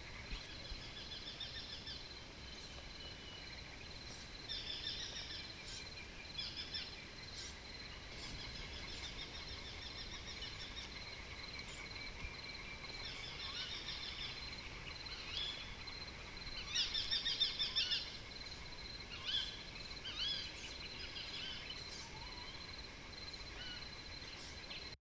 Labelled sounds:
Eurasian Hobby (Falco subbuteo)
- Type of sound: alarm call